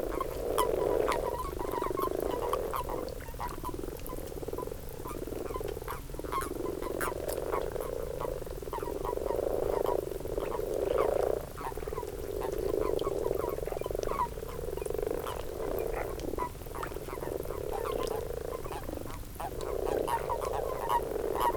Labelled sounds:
Common Frog (Rana temporaria)
- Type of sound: advertisement call